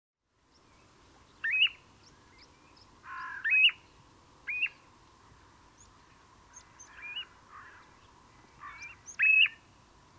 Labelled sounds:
Common Ringed Plover (Charadrius hiaticula)
- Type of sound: call
- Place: Walsoorden, Hulst, Zeeland, Netherlands
- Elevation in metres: 0
- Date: 2020-10-09 09:30
- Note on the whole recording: Calls of a group of some 25 birds on a wet muddy field